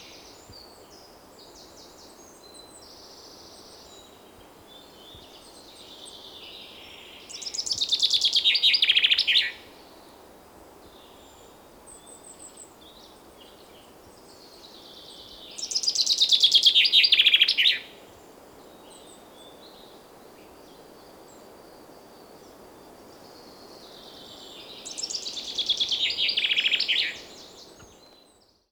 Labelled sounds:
Common Chaffinch (Fringilla coelebs)
- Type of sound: song